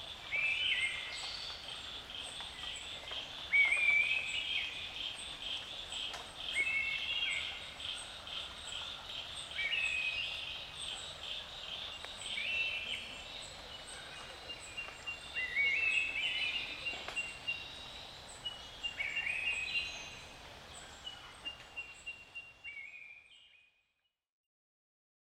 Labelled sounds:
Bassian Thrush (Zoothera lunulata)
- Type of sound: song